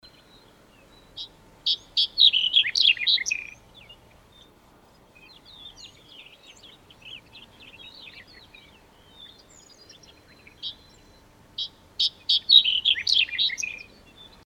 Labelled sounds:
Black-headed Bunting (Emberiza melanocephala)
- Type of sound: song
- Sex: male
- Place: Lesbos, North Aegean Region, Decentralized Administration of the Aegean, Greece
- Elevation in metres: 0
- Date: 2007-05-07 07:28
- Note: Recorded with Sound Devices 702 and Senhessier ME67. Sound level normalized to -3dB and low level noise reduced. Voices between two song phrases (not crossing bird sonogram) manually removed using Spectral Layers Pro